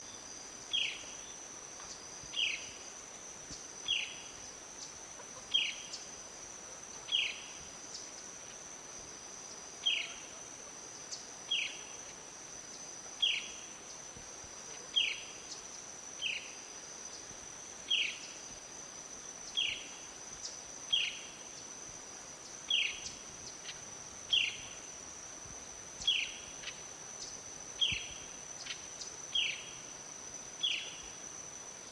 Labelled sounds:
Boat-billed Flycatcher (Megarynchus pitangua)
- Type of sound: song
- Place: Finca Fátima, Granada, Nicaragua
- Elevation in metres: 130
- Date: 2014-10-16 06:30